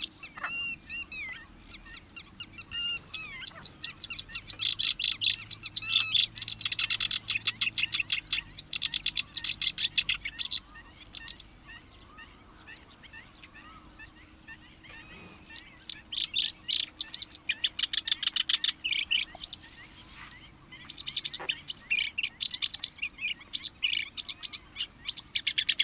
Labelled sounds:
Black-browed Reed Warbler (Acrocephalus bistrigiceps)
- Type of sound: song